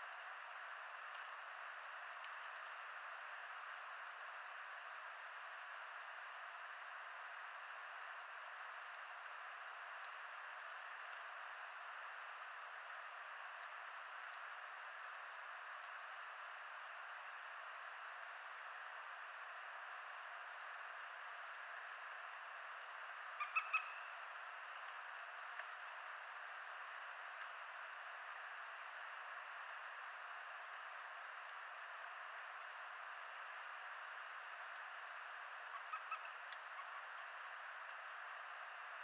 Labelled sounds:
Common Moorhen (Gallinula chloropus)
- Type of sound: nocturnal flight call